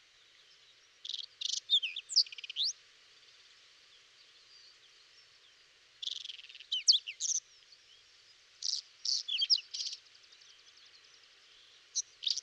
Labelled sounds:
Whinchat (Saxicola rubetra)
- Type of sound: song